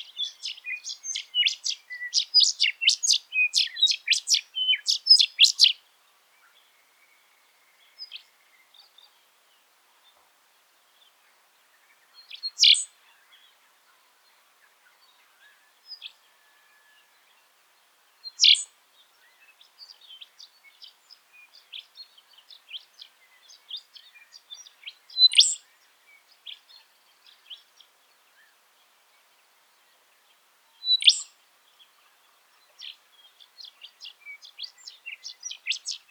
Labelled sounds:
Rufous Songlark (Cincloramphus mathewsi)
- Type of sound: song